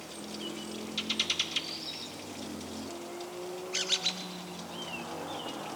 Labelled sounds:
Ring Ouzel (Turdus torquatus)
- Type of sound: call
- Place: Pouillenay, Côte-d'Or, Bourgogne-Franche-Comté, France
- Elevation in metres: 380
- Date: 2023-04-19 20:45